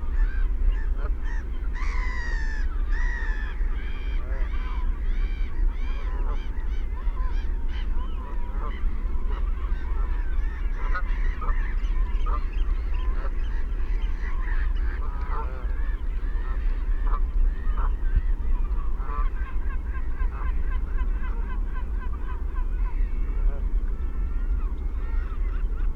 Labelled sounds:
Canada Goose (Branta canadensis)
- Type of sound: call